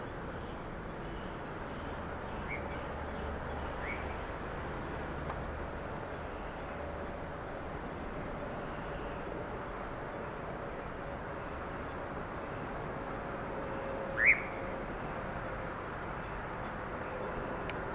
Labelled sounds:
European Nightjar (Caprimulgus europaeus)
- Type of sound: nocturnal flight call
- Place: Parc Natural del Delta de l'Ebre (near Camarles), Tarragona, Catalonia, Spain
- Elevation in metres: 0
- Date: 2022-05-14 03:50